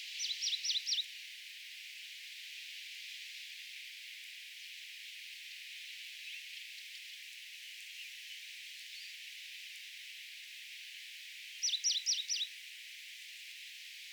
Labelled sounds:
Dusky Warbler (Phylloscopus fuscatus)
- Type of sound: song
- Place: Baikal Ringing Station, Tankhoy, Irkutsk, Russian Federation
- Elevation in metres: 440
- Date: 2018-06-06 07:21